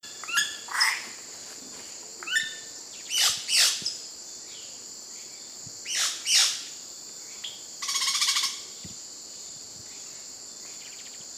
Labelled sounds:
Yellow-rumped Cacique (Cacicus cela)
- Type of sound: song
- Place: Reserva Natural Palmarí, Rio Javarí, AM, Brazil
- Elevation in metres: 80
- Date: 2018-08-17 09:00